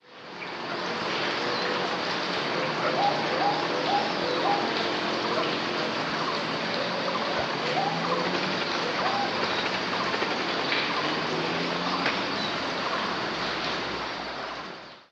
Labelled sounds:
Sumatran Green Pigeon (Treron oxyurus)
- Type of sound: song
- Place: Sumatra, Kabupaten Toba Samosir, Sumatera Utara, Indonesia
- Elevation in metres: 1200
- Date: 2019-09-14 07:30